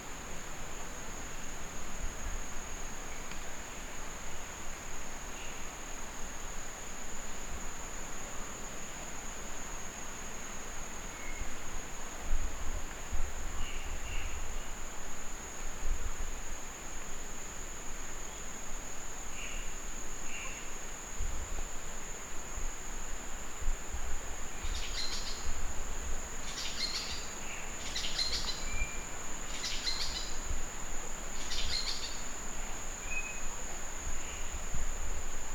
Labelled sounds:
Rarotonga Monarch (Pomarea dimidiata)